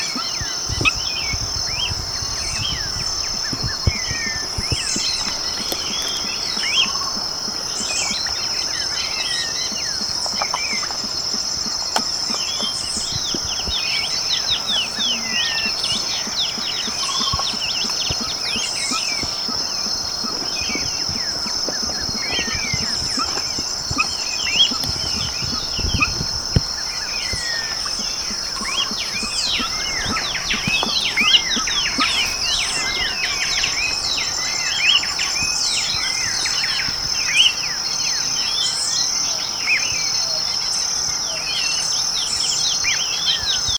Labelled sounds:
Paint-billed Crake (Neocrex erythrops)
- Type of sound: call